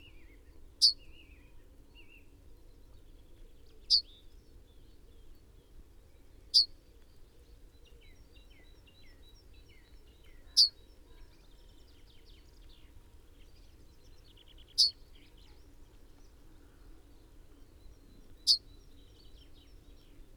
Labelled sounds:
Yellowhammer (Emberiza citrinella)
- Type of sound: call